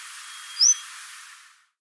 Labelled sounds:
Velvety Black Tyrant (Knipolegus nigerrimus)
- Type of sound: call
- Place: Pico da Caledônia, Nova Friburgo, RJ, Brazil
- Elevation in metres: 1800
- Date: 2015-09-04 14:30